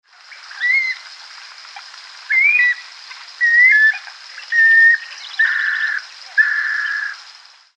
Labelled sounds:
Guira Cuckoo (Guira guira)
- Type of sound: song
- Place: Saladillo, Buenos Aires, Argentina